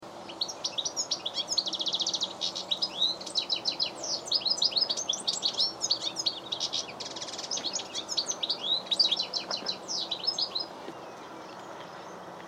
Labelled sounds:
European Goldfinch (Carduelis carduelis)
- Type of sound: song
- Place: As Pozas, O Freixo, Sanxenxo, Galicia, Spain
- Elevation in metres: 0
- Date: 2022-02-12 15:30